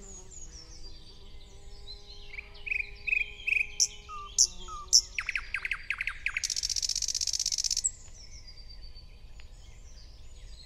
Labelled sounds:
Thrush Nightingale (Luscinia luscinia)
- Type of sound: song